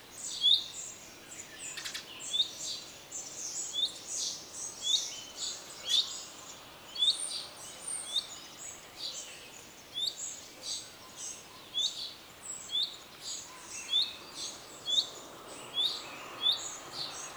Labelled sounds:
Common Redstart (Phoenicurus phoenicurus)
- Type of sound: call
- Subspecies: phoenicurus
- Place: Tiszacsege, Balmazújváros District, Hajdú-Bihar, Hungary
- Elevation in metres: 90
- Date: 2012-05-12 05:50